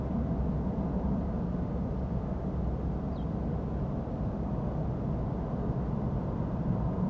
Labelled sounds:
Ortolan Bunting (Emberiza hortulana)
- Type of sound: nocturnal flight call
- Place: Bodegraven, Bodegraven-Reeuwijk, Zuid-Holland, Netherlands
- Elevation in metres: 0
- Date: 2019-08-21 02:33